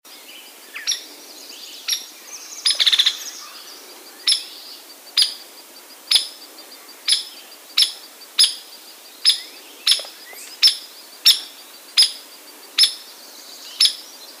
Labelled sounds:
Hairy Woodpecker (Leuconotopicus villosus)
- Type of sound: begging call, call, drumming
- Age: adult
- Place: Harmony (near Panama), Chautauqua County, New York, United States
- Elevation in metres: 440
- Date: 2013-05-27 09:00
- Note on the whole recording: Forest edge bordering an expansive managed wetland complex. High Pass filter at 250hz. Background Species: Gray Catbird, House Wren, Northern Cardinal, American Crow, Eastern Towhee